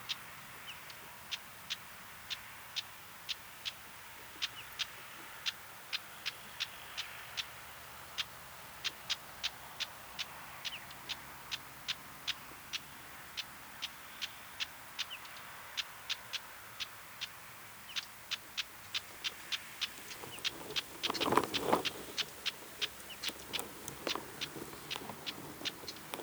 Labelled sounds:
Booted Warbler (Iduna caligata)